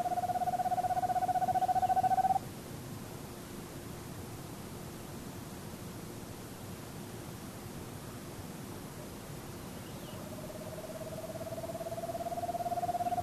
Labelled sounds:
Undulated Antpitta (Grallaria squamigera)
- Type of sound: song